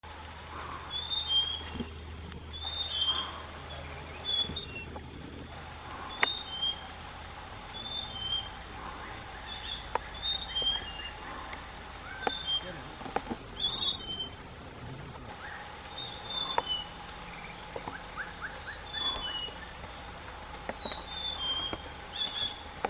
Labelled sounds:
Grey-chested Jungle Flycatcher (Cyornis umbratilis)
- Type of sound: aberrant, call, song
- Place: Lingga Utara, Kabupaten Lingga, Kepulauan Riau, Indonesia
- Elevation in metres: 150
- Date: 2021-06-08 08:30